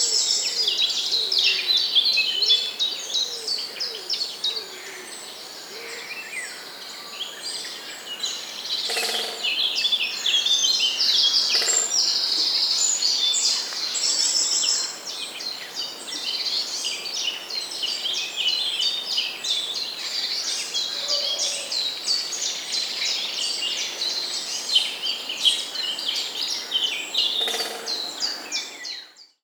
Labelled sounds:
Great Spotted Woodpecker (Dendrocopos major)
- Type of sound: drumming